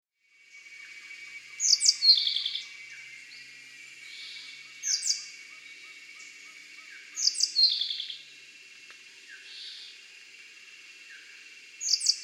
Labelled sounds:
Yellow-throated Euphonia (Euphonia hirundinacea)
- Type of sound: song
- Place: Carara NP area, Puntarenas, Costa Rica
- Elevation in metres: 10
- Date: 2010-03-23 08:20